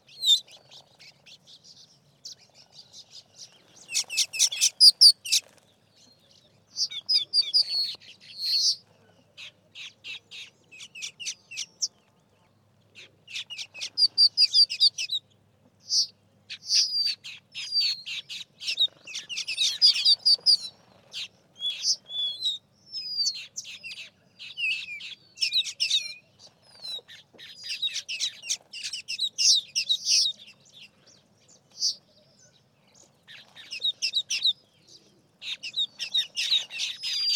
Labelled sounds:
Red-billed Quelea (Quelea quelea)